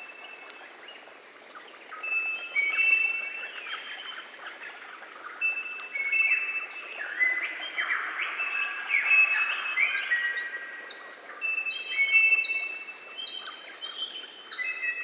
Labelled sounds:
Crimson Rosella (Platycercus elegans)
- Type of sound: song